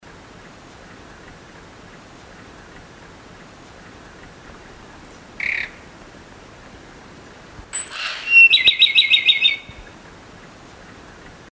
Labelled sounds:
Ryukyu Robin (Larvivora komadori)
- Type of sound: call, song
- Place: Mt Yuwan Junction, Amami, Japan
- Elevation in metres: 400
- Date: 2017-03-07 06:30